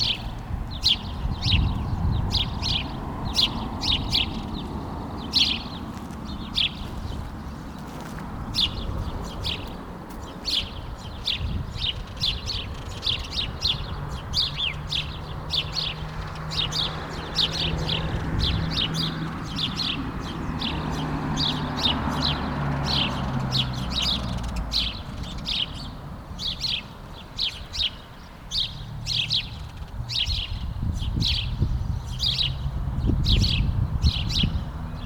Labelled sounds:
House Sparrow (Passer domesticus)